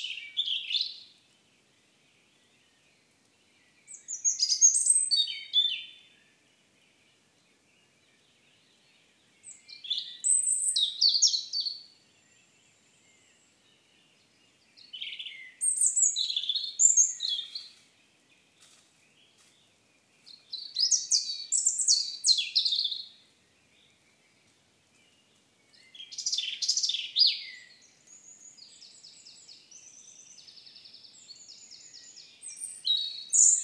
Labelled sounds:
European Robin (Erithacus rubecula)
- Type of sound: song